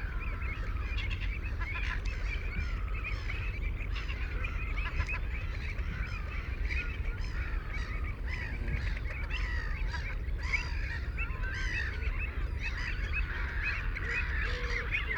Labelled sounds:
Pied Avocet (Recurvirostra avosetta)